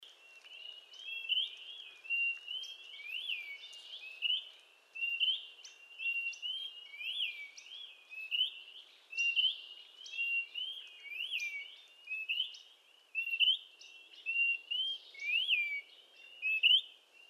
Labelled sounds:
Greater Pewee (Contopus pertinax)
- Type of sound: dawn song
- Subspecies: pertinax
- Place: Mesa El Campanero, Yécora, Sonora, Mexico
- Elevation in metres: 2100
- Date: 2018-05-16 05:09
- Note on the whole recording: at least two birds audible; individual no 1 recorded today